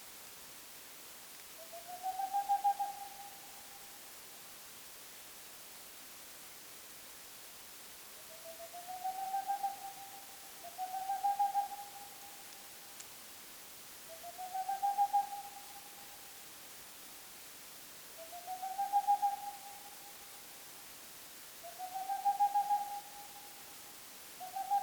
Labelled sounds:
Boreal Owl (Aegolius funereus)